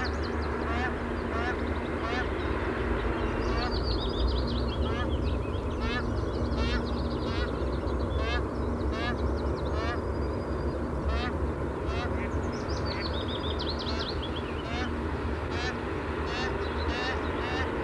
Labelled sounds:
Bar-headed Goose (Anser indicus)